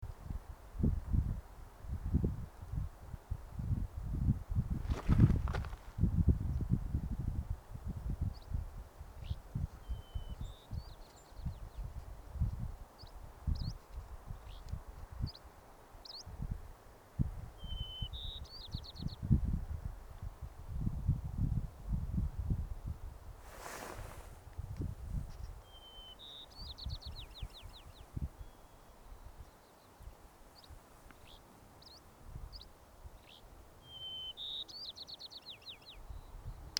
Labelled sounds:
White-crowned Sparrow (Zonotrichia leucophrys)
- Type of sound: song
- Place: East Long's Peak Trail, Larimer County, Colorado, United States
- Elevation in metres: 3600
- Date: 2015-06-20 07:30
- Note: Adult birds (sparrow and flycatcher) singing along trail above treeline